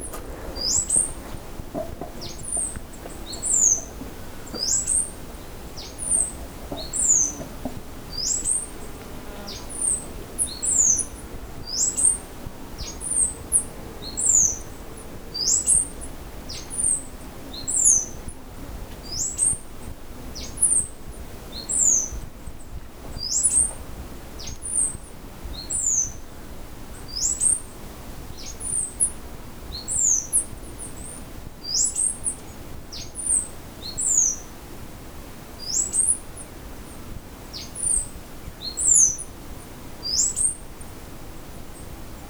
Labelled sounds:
Grey-browed Brushfinch (Arremon assimilis)
- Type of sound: song
- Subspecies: poliophrys
- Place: Cresta San Lorenzo, Amazonas, Peru
- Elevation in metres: 3100
- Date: 2022-11-17 07:30